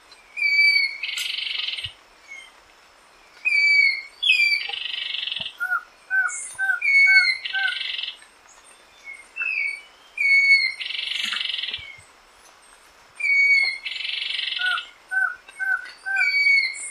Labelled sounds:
Eastern Woodhaunter (Automolus subulatus)
- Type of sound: song
- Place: Reserva Maicu - Nangaritza (Zamora Chinchipe), Ecuador
- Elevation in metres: 850
- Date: 2014-02-27 17:00